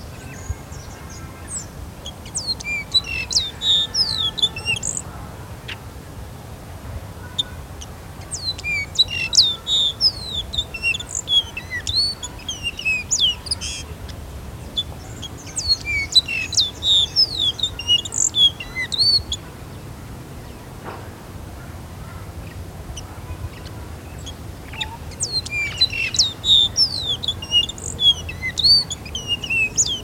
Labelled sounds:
Greyish Baywing (Agelaioides badius)
- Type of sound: song